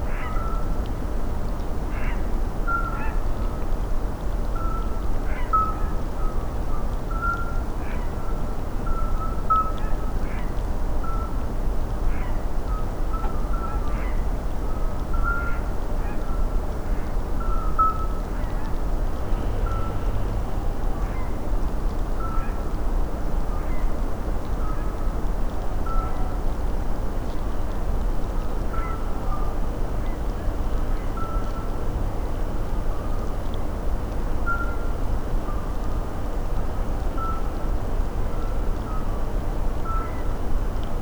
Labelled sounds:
Grey Heron (Ardea cinerea)
- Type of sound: nocturnal flight call